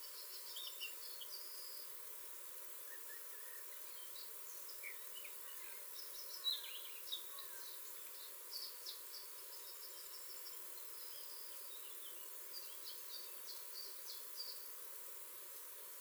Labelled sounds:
Eurasian Blackcap (Sylvia atricapilla)
- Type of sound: song